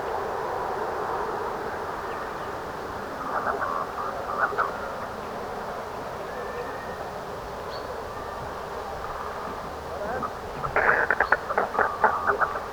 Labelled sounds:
Common Merganser (Mergus merganser)
- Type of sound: call